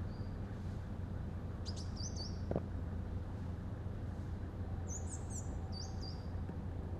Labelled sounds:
Coal Tit (Periparus ater)
- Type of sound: song
- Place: Mykolaiv, Mykolaivs'kyi district, L'vivs'ka oblast, Ukraine
- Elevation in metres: 280
- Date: 2023-09-13 10:30